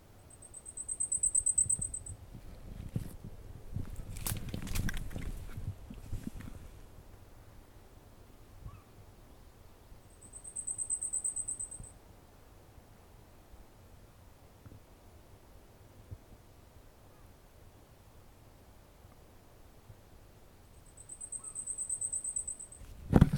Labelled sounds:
Blackpoll Warbler (Setophaga striata)
- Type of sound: song